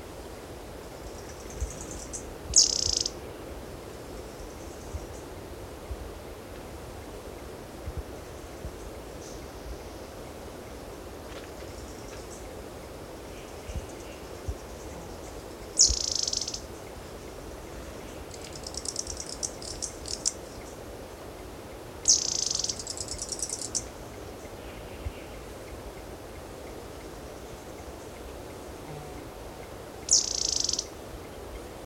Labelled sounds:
Cinnamon Flycatcher (Pyrrhomyias cinnamomeus)
- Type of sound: call